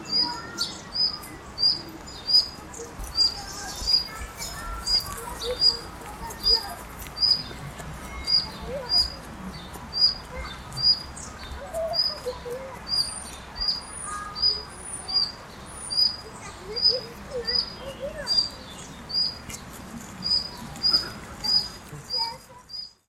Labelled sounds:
Collared Flycatcher (Ficedula albicollis)
- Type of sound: alarm call